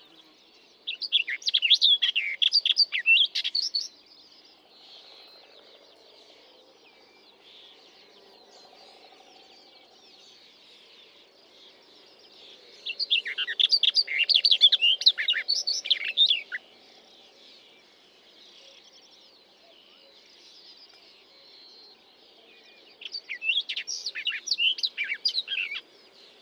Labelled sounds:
Barred Warbler (Curruca nisoria)
- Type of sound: song